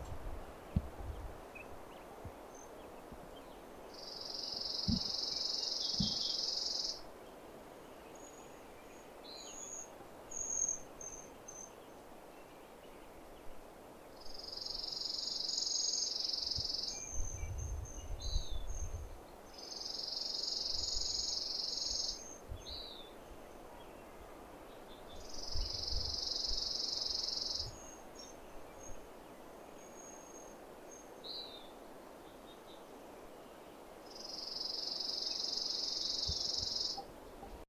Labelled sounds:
Chipping Sparrow (Spizella passerina)
- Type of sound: song